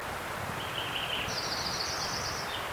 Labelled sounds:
Lincoln's Sparrow (Melospiza lincolnii)
- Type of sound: song
- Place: South Fork Cottonwood Creek, Inyo County, California, United States
- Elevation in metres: 3100
- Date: 2015-07-11 15:03
- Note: Brief recording uploaded primarily for documentation. This appeared in the background of a much louder red crossbill recording. The bird was singing off to my right and was not along the line-of-sight of the shotgun microphone. Although we didn't see this individual, we heard and saw a different Lincoln's sparrow several hundred meters farther west about five minutes earlier. Equipment: Olympus LS-10S with a Sennheiser MKE-400 microphone. Modifications to the file: cropped and amplified by 10 dB